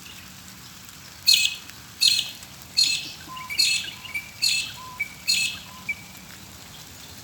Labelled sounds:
Magpie-lark (Grallina cyanoleuca)
- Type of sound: song
- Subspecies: cyanoleuca
- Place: Aspley, Brisbane City, Queensland, Australia
- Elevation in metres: 30
- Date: 2020-06-28 07:30